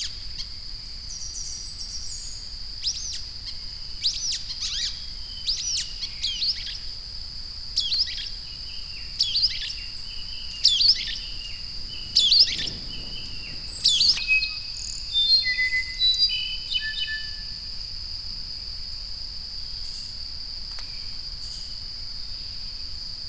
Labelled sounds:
Sulphur-bellied Flycatcher (Myiodynastes luteiventris)
- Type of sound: song?
- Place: Raudales road, Chiapas, Mexico
- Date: 2003-04-13 17:30
- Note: ID certainty 100%. (Archiv. tape 166 side B track 23 seq. B)